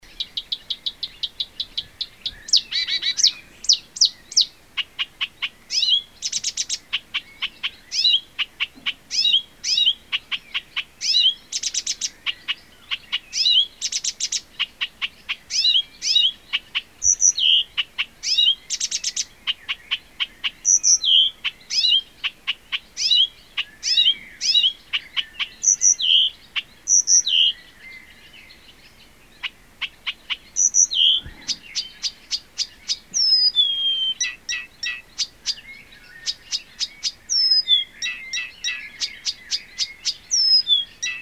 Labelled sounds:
Blyth's Reed Warbler (Acrocephalus dumetorum)
- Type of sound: song
- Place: Konvalvej, Hundested, Denmark
- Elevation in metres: 8
- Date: 2020-06-17 03:21
- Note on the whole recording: Same individual as in no. 569635